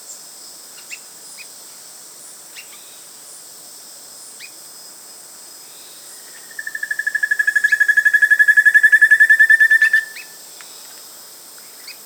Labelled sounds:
Black-headed Antthrush (Formicarius nigricapillus)
- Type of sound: song